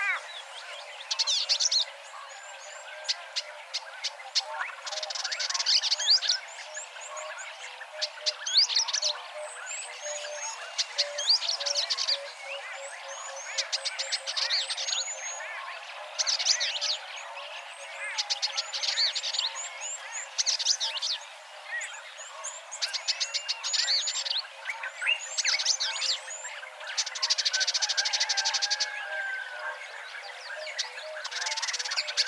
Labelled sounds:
Village Indigobird (Vidua chalybeata)
- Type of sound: song